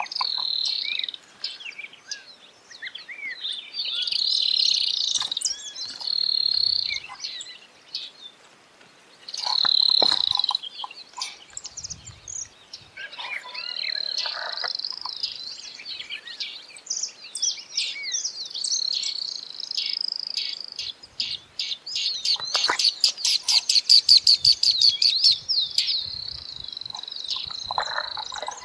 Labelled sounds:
Short-billed Canastero (Asthenes baeri)
- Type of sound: duet, song
- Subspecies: baeri
- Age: adult
- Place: Parque Estadual do Esphinillo Barra do Quaraí, Brazil
- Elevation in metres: 70
- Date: 2021-11-03 9:47